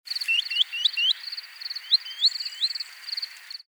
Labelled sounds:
Spotted Sandpiper (Actitis macularius)
- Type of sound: flight call
- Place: Skippack (near Schwenksville), Montgomery, Pennsylvania, United States
- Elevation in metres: 80
- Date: 2013-06-22 07:00